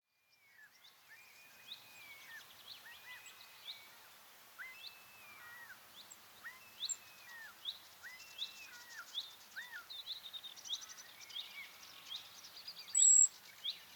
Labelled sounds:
Eurasian Treecreeper (Certhia familiaris)
- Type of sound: call, flight call
- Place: Skåraviken, Nyköping Municipality, Södermanlands län, Sweden
- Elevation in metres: 20
- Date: 2022-06-07